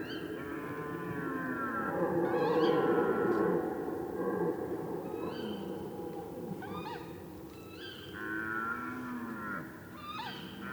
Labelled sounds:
Tawny Owl (Strix aluco)